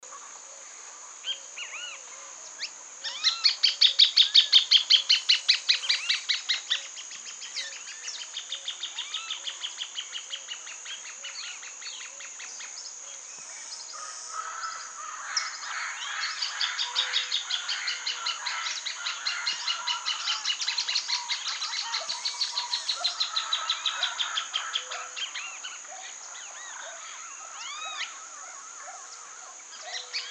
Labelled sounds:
Plain Thornbird (Phacellodomus inornatus)
- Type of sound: song
- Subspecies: castilloi
- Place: Finca Campo Alegre, Arauca, Colombia
- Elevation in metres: 120
- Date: 2022-11-07 07:40